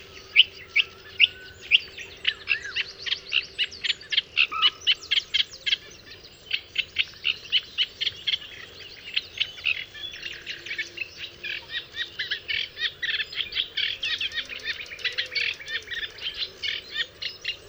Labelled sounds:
Eurasian Reed Warbler (Acrocephalus scirpaceus)
- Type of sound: song